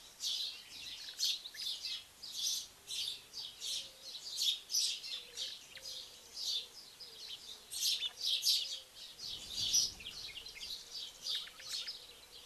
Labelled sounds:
House Sparrow (Passer domesticus)